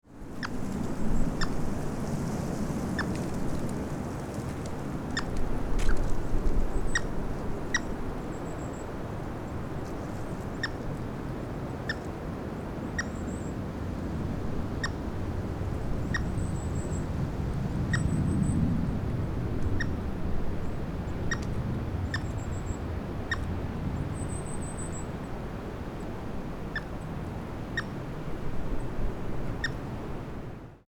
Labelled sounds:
Grey-headed Woodpecker (Picus canus)
- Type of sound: call
- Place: Helsinki, Santahamina, Finland
- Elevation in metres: 10
- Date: 2016-10-08 10:00